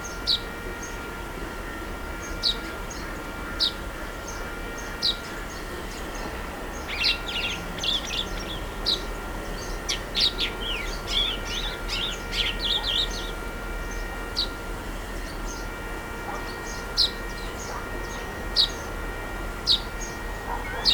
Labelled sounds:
Daurian Starling (Agropsar sturninus)